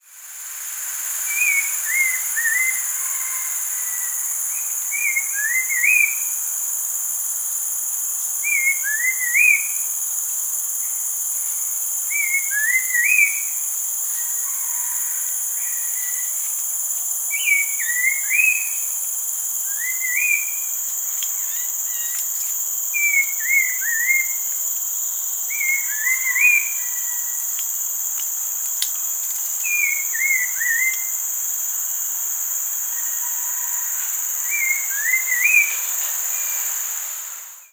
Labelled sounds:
Abbott's Babbler (Malacocincla abbotti)
- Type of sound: song
- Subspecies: olivacea
- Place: Mount Pleasant, Singapore
- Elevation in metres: 30
- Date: 2021-06-29 11:30